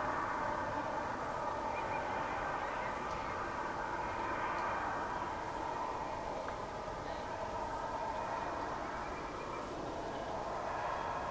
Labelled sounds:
Eurasian Whimbrel (Numenius phaeopus)
- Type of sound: nocturnal flight call